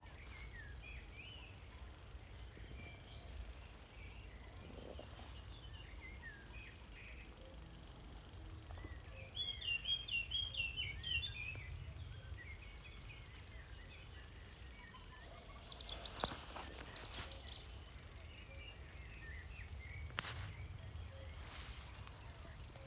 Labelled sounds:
Common Grasshopper Warbler (Locustella naevia)
- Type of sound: song
- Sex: male
- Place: Provaglio d'Iseo (near Fontane-zurane-gresine), Provincia di Brescia, Lombardia, Italy
- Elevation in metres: 220
- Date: 2023-04-30 09:00